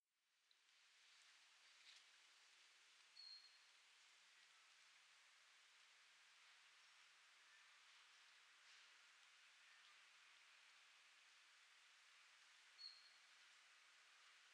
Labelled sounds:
Common Chiffchaff (Phylloscopus collybita)
- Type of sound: call
- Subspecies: tristis
- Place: Basel, Basel-Stadt, Basel-Stadt, Switzerland
- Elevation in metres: 280
- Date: 2014-12-16 11:15